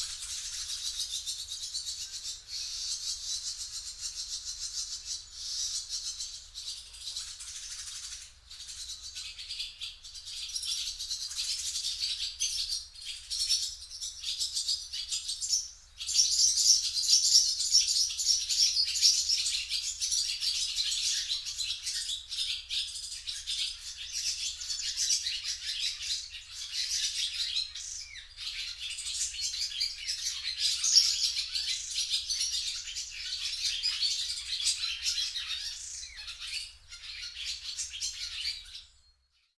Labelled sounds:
Barn Swallow (Hirundo rustica)